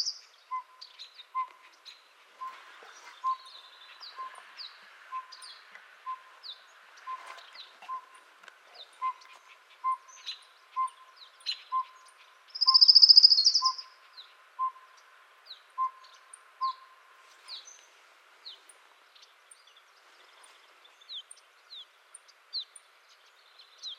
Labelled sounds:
Northern Pygmy Owl (Glaucidium californicum)
- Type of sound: song